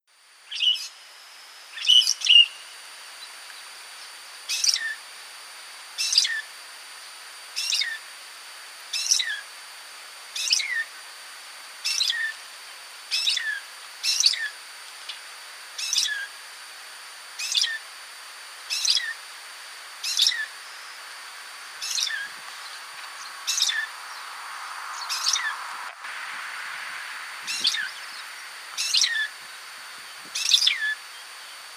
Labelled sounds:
Great Grey Shrike (Lanius excubitor)
- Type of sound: song
- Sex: male
- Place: Playa del Cura, near Puerto Rico and Tauro, Gran Canaria, Canary Islands, Spain
- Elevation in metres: 10
- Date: 2014-09-06 11:00